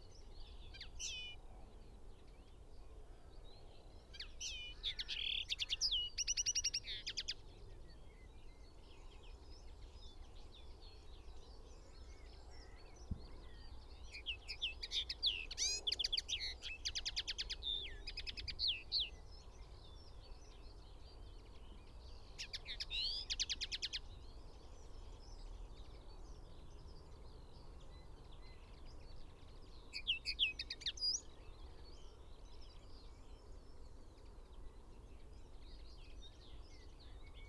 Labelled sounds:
Common Linnet (Linaria cannabina)
- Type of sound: song